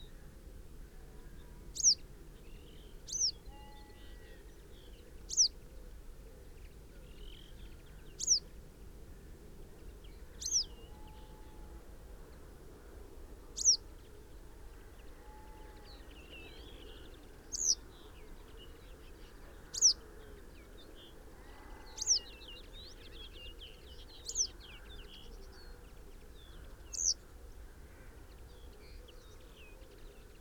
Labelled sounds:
Western Yellow Wagtail (Motacilla flava)
- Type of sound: flight call